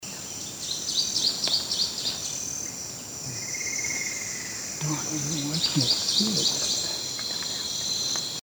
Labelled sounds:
Rufous-tailed Xenops (Microxenops milleri)
- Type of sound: call
- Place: Manaus. INPA tower on ZF-2, Brazil
- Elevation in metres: 110
- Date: 2018-09-18 09:30